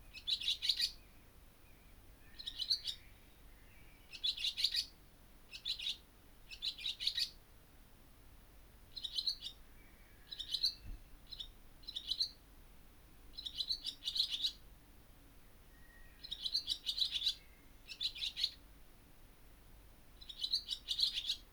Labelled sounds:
Barn Swallow (Hirundo rustica)
- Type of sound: song